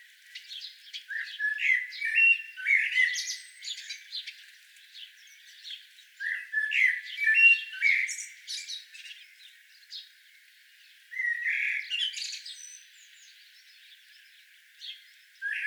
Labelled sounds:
Common Blackbird (Turdus merula)
- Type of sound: song